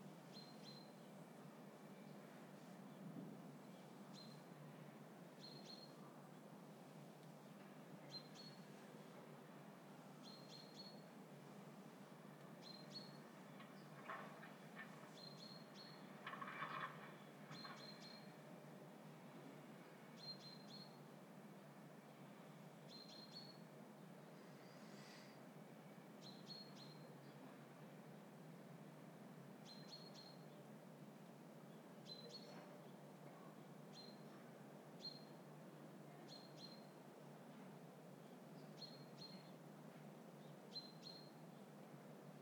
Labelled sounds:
Common Chaffinch (Fringilla coelebs)
- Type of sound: call